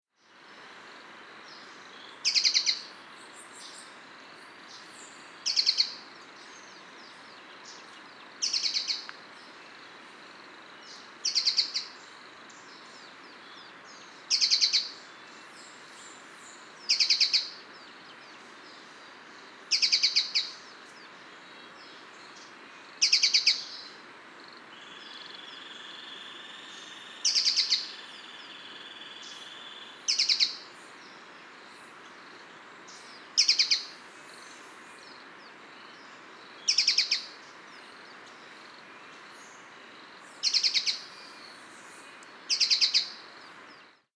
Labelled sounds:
Silvery-fronted Tapaculo (Scytalopus argentifrons)
- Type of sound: call
- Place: Tapantí NP, Cartago, Costa Rica
- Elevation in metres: 1250
- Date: 2010-03-17 08:30
- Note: (Background: Golden-olive Woodpecker)